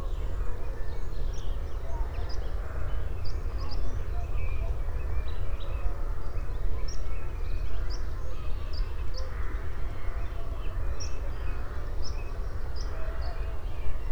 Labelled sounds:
Water Pipit (Anthus spinoletta)
- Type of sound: flight call
- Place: Tacumshin Lake (East End), County Wexford, Ireland
- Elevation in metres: 0
- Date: 2023-01-29 09:00
- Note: Several flight calls, flushed